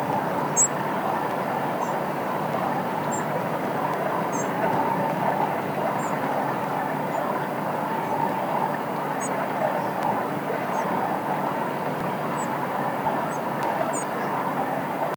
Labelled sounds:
European Robin (Erithacus rubecula)
- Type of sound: flight call
- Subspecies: rubecula
- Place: Baltic See, Offshore, Germany